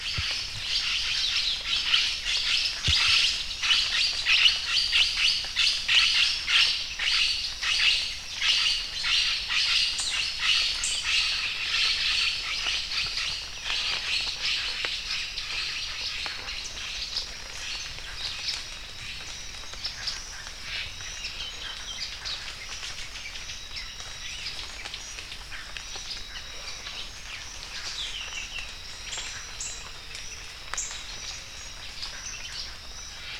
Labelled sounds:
Blue-headed Parrot (Pionus menstruus)